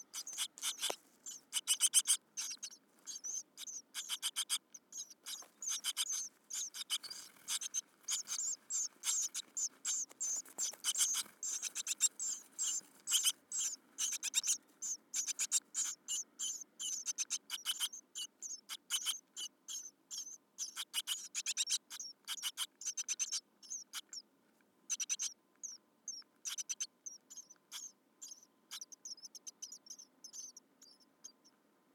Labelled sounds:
Great Tit (Parus major)